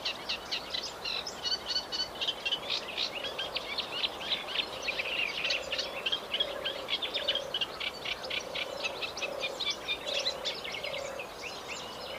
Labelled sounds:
African Reed Warbler (Acrocephalus baeticatus)
- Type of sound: song